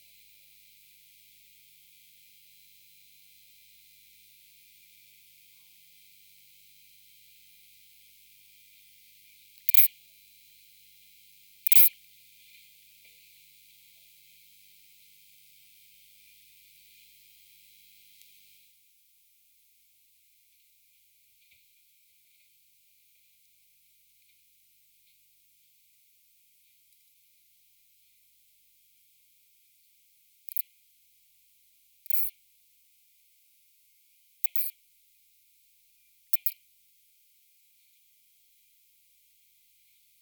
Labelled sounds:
Cyprian Plump Bush-cricket (Isophya mavromoustakisi)
- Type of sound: calling song
- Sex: male
- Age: adult
- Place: Lemesos, Chandria (33° 0' E, 34° 57' N), coll. K.-G. Heller, location: loc_HEL01001, Cyprus
- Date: 2001-05-14
- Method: studio recording
- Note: original filename: ISMV0110.wav, intervals of one to several minutes between songs; Tier adult 10.05.2001, 2 kHz high pass